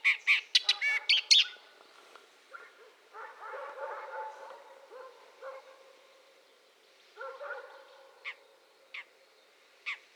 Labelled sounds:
Thick-billed Warbler (Arundinax aedon)
- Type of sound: song